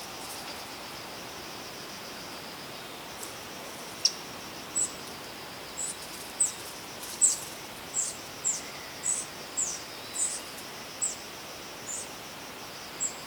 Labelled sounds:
Eurasian Wren (Troglodytes troglodytes)